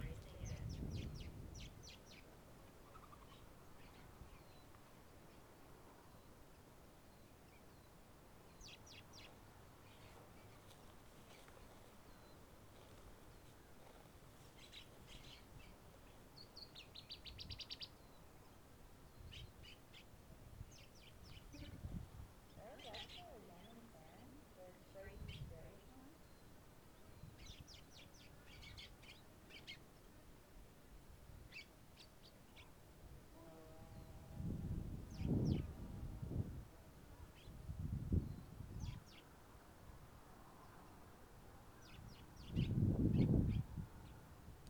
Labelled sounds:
Yemen Serin (Crithagra menachensis)
- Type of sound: call, flight call
- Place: Bani Aamer, Mesaan, Makkah Province, Saudi Arabia
- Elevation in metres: 2100
- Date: 2021-09-25 09:30